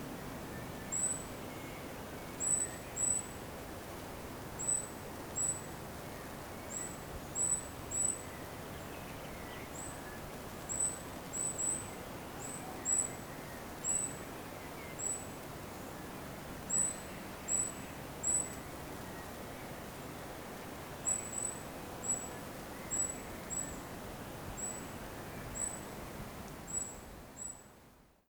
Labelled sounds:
Goldcrest (Regulus regulus)
- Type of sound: call